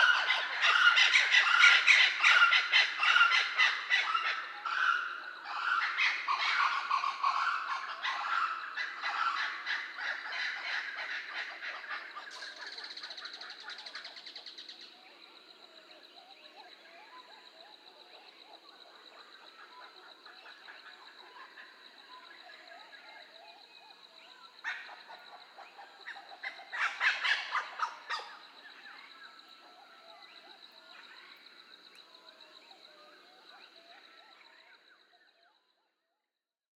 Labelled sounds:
Blue-winged Kookaburra (Dacelo leachii)
- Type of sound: song